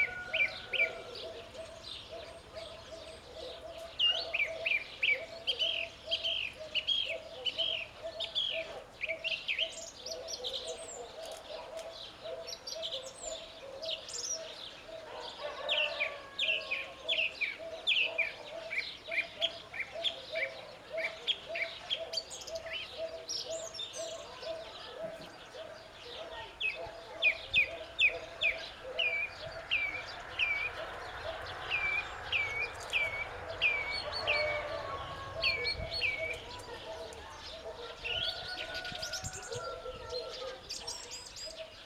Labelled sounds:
Song Thrush (Turdus philomelos)
- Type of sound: song